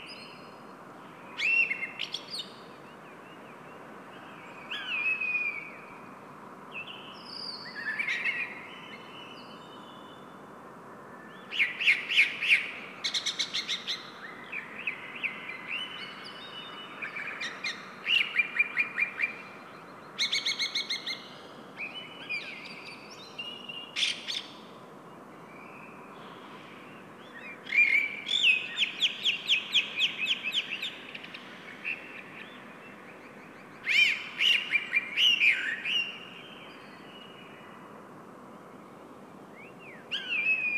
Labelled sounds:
Chinese Blackbird (Turdus mandarinus)